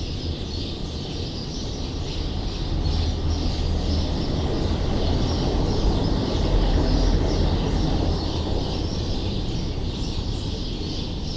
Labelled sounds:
House Sparrow (Passer domesticus)
- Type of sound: song